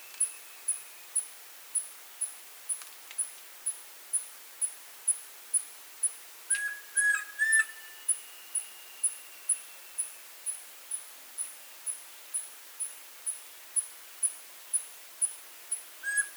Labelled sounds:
Rusty-tinged Antpitta (Grallaria przewalskii)
- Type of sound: song